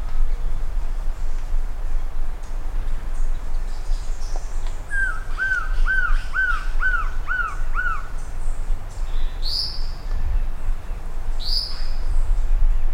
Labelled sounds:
Black-throated Trogon (Trogon rufus)
- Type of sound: song